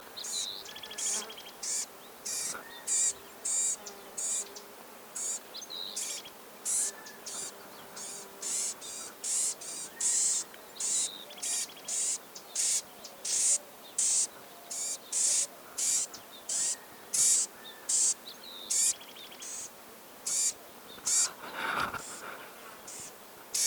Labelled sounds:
Black-tailed Gnatcatcher (Polioptila melanura)
- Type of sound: begging call, bill snapping of adult male
- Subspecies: lucida
- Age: juvenile
- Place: Pima Canyon, United States
- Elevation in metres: 1000
- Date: 2015-04-30 08:03
- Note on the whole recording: Olympus LS-11 with Sennheiser ME67